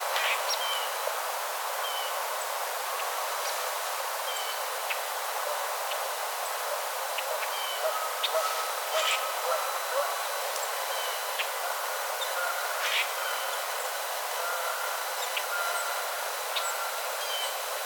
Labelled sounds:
Common Grackle (Quiscalus quiscula)
- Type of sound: song
- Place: Ernest Oros Nature Preserve, Avenel, New Jersey, United States
- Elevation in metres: 0
- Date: 2020-02-01 07:00
- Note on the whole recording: Hardwoods and Fresh Water Swamp